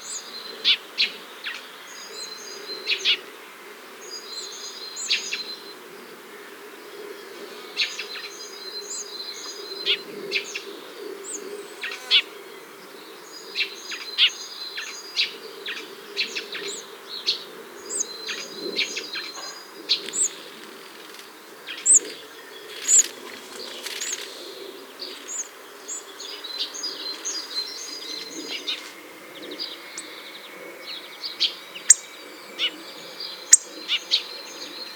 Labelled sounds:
Hawfinch (Coccothraustes coccothraustes)